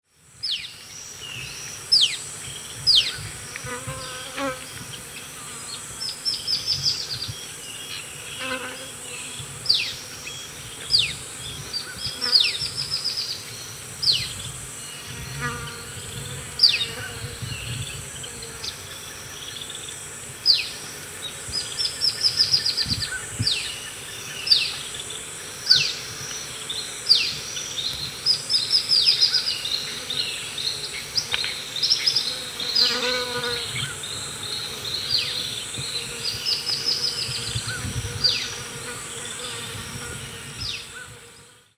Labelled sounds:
Dot-winged Antwren (Microrhopias quixensis)
- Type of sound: call, song
- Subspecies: consobrina
- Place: Esmeraldas: Río Mataje road, Ecuador
- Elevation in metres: 130
- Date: 1997-05-07 08:30